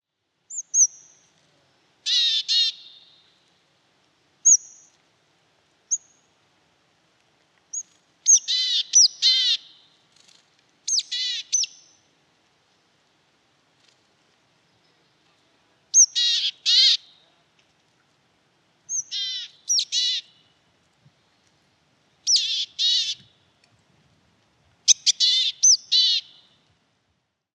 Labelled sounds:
Willow Tit (Poecile montanus)
- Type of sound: call
- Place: Kåddis, Umeå, Västerbottens län, Sweden
- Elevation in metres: 60
- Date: 2023-08-06 08:00